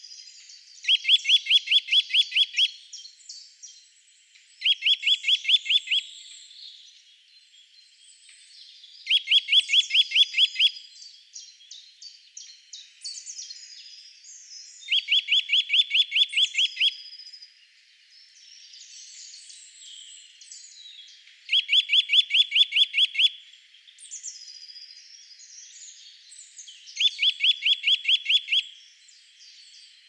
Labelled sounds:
Eurasian Nuthatch (Sitta europaea)
- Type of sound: call
- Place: bois de Feuguerolles (near Feuguerolles-Bully), Calvados, Normandy, France
- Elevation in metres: 60
- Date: 2024-03-30 10:07